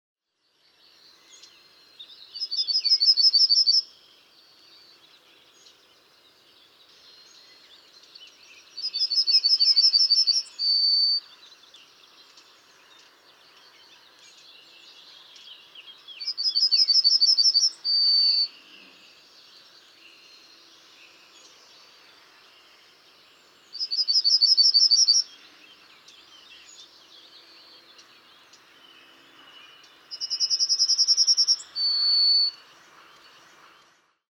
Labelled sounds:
Yellowhammer (Emberiza citrinella)
- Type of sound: song
- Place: Hoegaarden, Vlaams-Brabant, Vlaanderen, Belgium
- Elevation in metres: 100
- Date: 2020-06-11 07:00